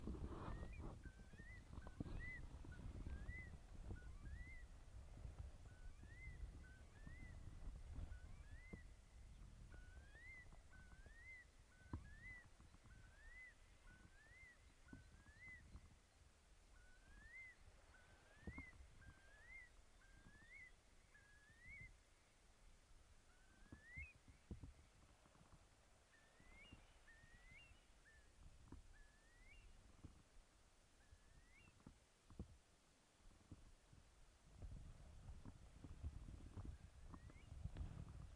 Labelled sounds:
Eurasian Curlew (Numenius arquata)
- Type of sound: flight call
- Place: Shamhnan Insir, Isle of Rum, Scotland, United Kingdom
- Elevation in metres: 10
- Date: 2021-04-12 13:11